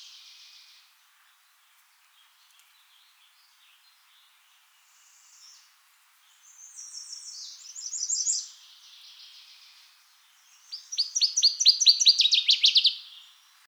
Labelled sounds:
Northern Waterthrush (Parkesia noveboracensis)
- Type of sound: song